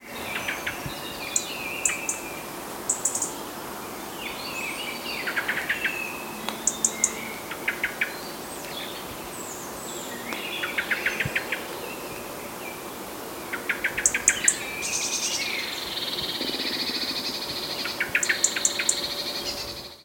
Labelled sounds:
Common Blackbird (Turdus merula)
- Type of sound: call
- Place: Arrondissement de Saint-Brieuc (near Guerlédan), Côtes-d'Armor, Brittany, France
- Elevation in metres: 160
- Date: 2022-01-30 09:30